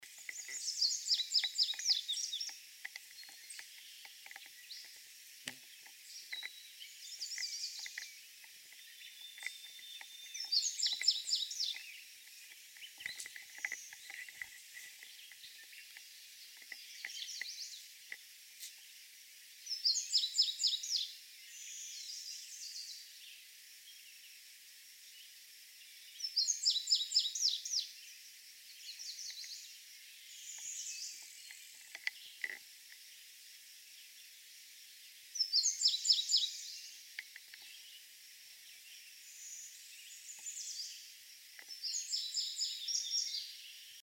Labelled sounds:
Indigo Bunting (Passerina cyanea)
- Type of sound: song
- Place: Cranberry Lake Park, Oakland County, Michigan, United States
- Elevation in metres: 300
- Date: 2016-05-26 09:00